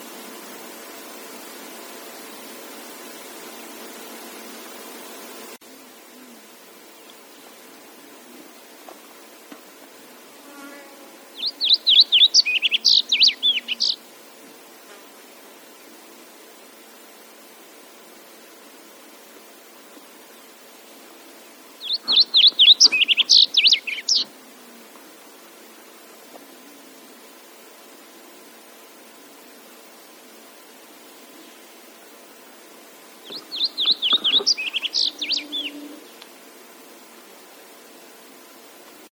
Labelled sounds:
Southern Yellowthroat (Geothlypis velata)
- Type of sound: song